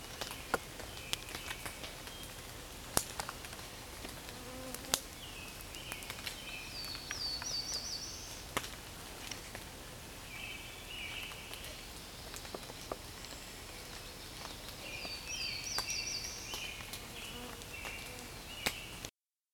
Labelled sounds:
Black-throated Blue Warbler (Setophaga caerulescens)
- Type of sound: song
- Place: Concord, Middlesex County, Massachusetts, United States
- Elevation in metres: 70
- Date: 2014-05-25 06:30